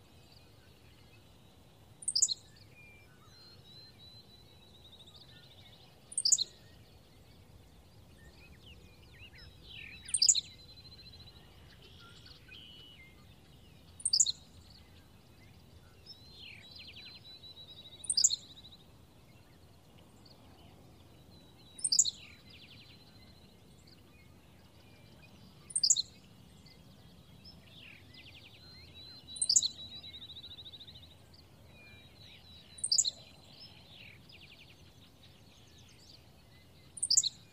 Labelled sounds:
Henslow's Sparrow (Centronyx henslowii)
- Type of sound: song